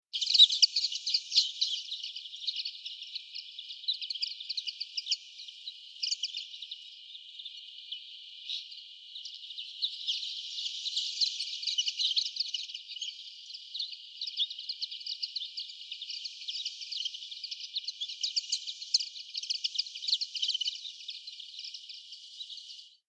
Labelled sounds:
European Greenfinch (Chloris chloris)
- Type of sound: call
- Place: Voorhaven Zeebrugge, West-Vlaanderen, Belgium
- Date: 2007-11-24 09:10
- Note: Large wintering group